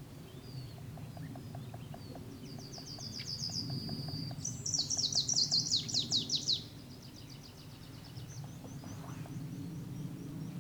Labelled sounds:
Greenish Warbler (Phylloscopus trochiloides)
- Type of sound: song